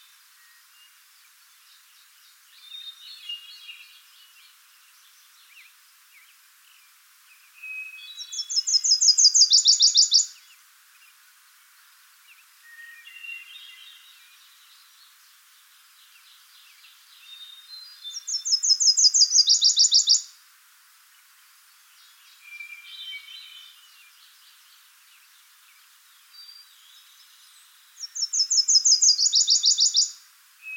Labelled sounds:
Nashville Warbler (Leiothlypis ruficapilla)
- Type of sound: song